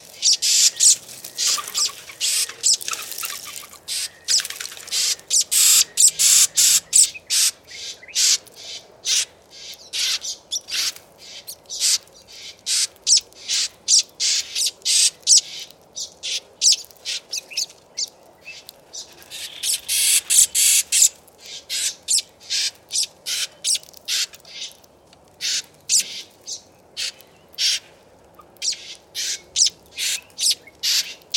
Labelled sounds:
Cut-throat Finch (Amadina fasciata)
- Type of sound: begging call, call
- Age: adult, juvenile
- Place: Hoedspruit, South Africa
- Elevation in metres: 550
- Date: 2021-04-21 07:00
- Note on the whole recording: The harsh rasping call are begging / food soliciting calls of juvenile birds. The adults making a high-pitched cheep